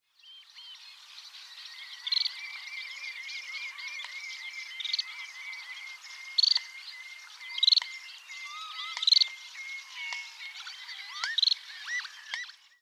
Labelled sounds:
Temminck's Stint (Calidris temminckii)
- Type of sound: call
- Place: Ee, Dongeradeel, Friesland, Netherlands
- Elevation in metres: 0
- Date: 2016-05-17 07:00